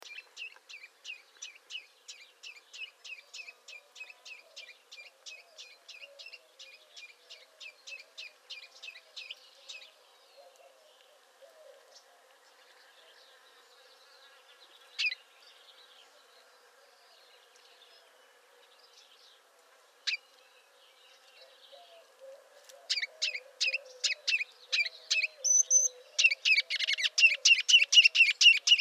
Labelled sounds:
Ruby-crowned Kinglet (Corthylio calendula)
- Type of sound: call, song
- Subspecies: calendula
- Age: adult
- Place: Silver Creek, Perilla Mountains, Cochise County, Arizona, United States
- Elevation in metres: 1300
- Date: 2020-03-23 09:23
- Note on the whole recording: song from a wintering or migrant bird, one of several foraging 1-3 m up in a leafless hackberry or a juniper; subsong??